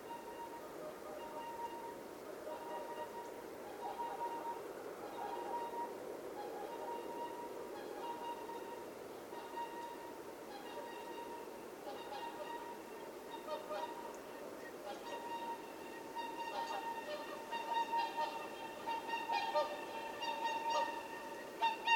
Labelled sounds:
Whooper Swan (Cygnus cygnus)